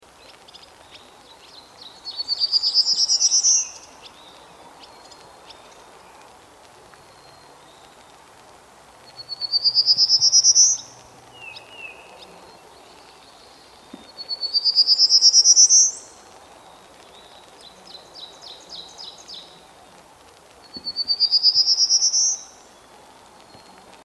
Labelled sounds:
Prairie Warbler (Setophaga discolor)
- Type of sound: song
- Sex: male
- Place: Milford Town (near Brookline), Hillsborough County, New Hampshire Palmer Bartel Conservation Land, United States
- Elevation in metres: 110
- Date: 2018-05-06 10:00